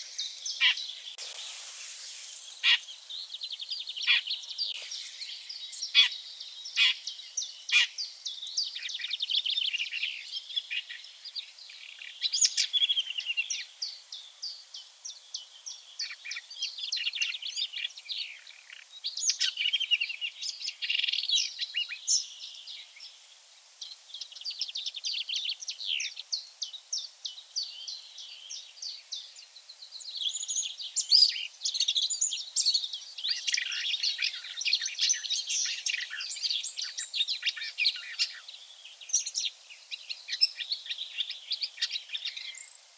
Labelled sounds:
Marsh Warbler (Acrocephalus palustris)